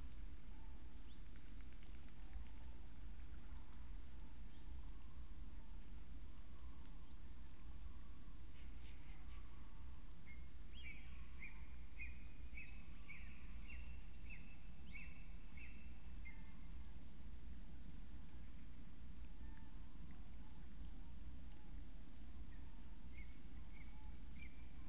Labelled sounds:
Greater Spotted Eagle (Clanga clanga)